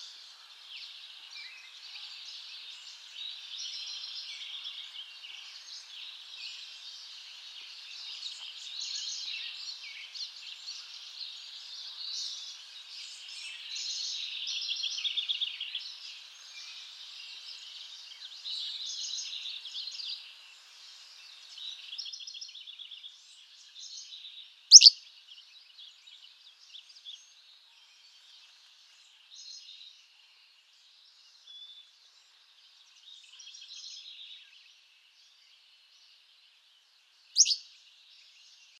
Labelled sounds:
Hammond's Flycatcher (Empidonax hammondii)